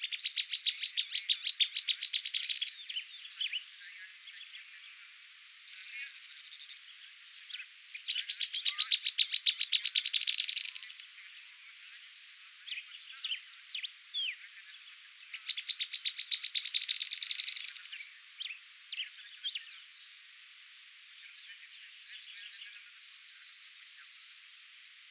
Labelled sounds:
Dusky-tailed Canastero (Pseudasthenes humicola)
- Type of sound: song